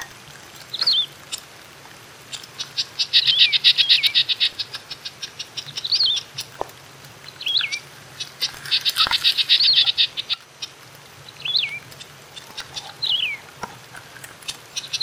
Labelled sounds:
Lesser Grass Finch (Emberizoides ypiranganus)
- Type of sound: song